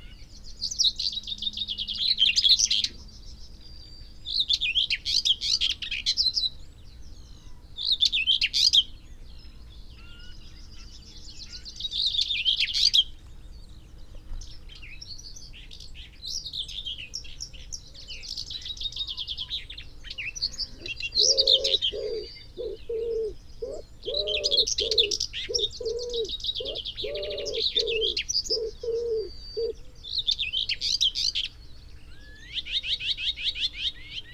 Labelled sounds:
Common Whitethroat (Curruca communis)
- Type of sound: song